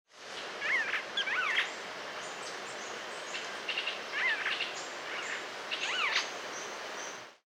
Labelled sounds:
Fasciated Antshrike (Cymbilaimus lineatus)
- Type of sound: call
- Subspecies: fasciatus
- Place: Panama Rainforest discovery center, Panama
- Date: 2015-02-25 12:00